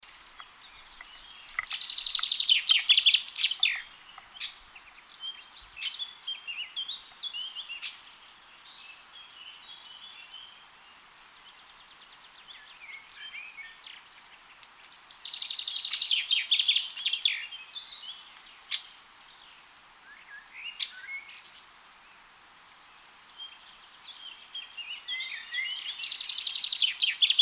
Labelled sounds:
Common Chaffinch (Fringilla coelebs)
- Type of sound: song
- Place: Haunstetter Wald, Schwaben, Bayern, Germany
- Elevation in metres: 500
- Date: 2017-06-14 21:00